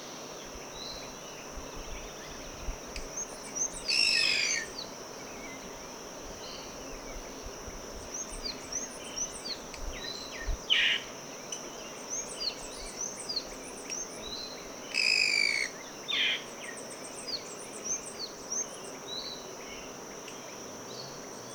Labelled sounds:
Pale-eyed Pygmy Tyrant (Atalotriccus pilaris)
- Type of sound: song